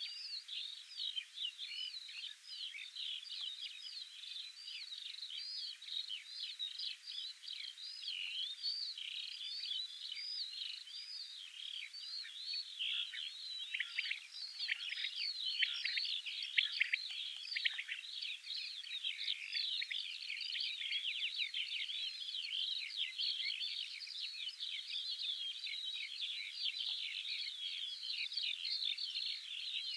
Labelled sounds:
Common Quail (Coturnix coturnix)